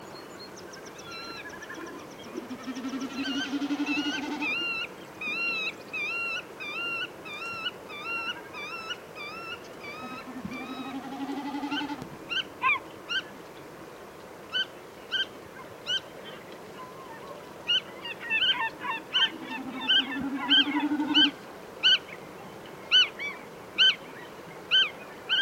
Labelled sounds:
Black-tailed Godwit (Limosa limosa)
- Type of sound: call, song
- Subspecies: islandica
- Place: Slettnes wetland, Karlsøy, Troms, Norway
- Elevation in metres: 20
- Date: 2019-05-19 12:00
- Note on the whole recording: Zoom F4, Telinga MK2 handheld parabola. Extensive wetland system coastal plain